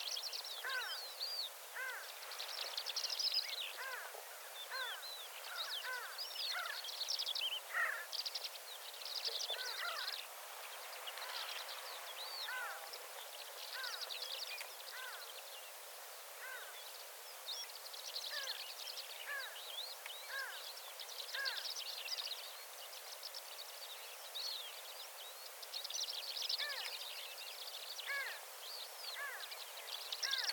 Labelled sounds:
Pin-tailed Sandgrouse (Pterocles alchata)
- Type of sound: flight call
- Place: Campo de Belchite (near Vinaceite), Teruel, Aragón, Spain
- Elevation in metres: 240
- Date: 2015-04-24 09:30